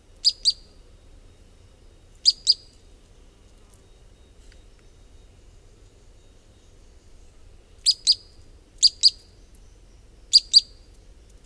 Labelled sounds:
Scaled Antbird (Drymophila squamata)
- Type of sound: call